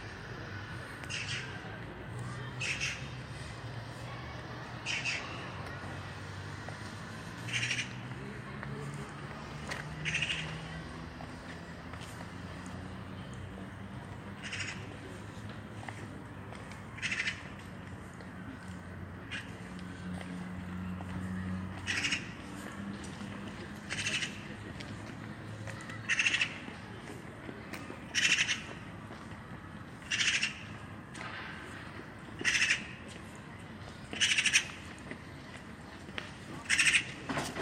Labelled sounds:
Eurasian Magpie (Pica pica)
- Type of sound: alarm call